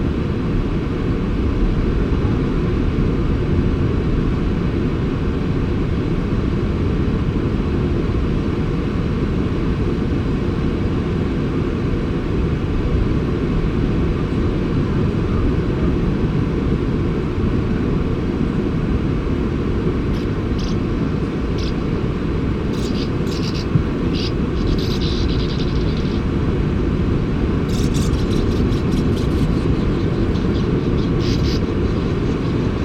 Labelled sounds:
Sand Martin (Riparia riparia)